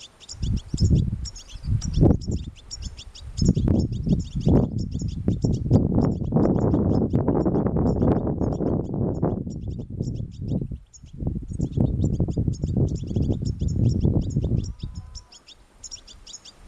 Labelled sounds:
European Goldfinch (Carduelis carduelis)
- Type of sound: call